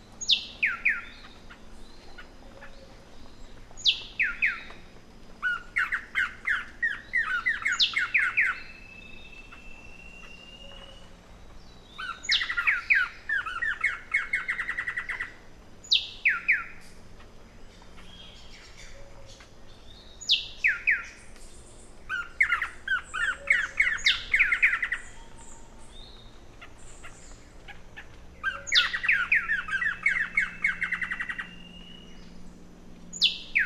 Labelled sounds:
Blackish Antbird (Cercomacroides nigrescens)
- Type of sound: song